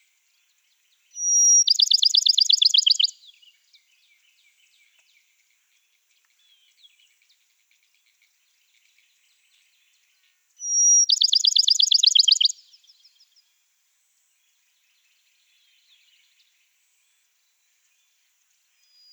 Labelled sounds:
Bachman's Sparrow (Peucaea aestivalis)
- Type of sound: song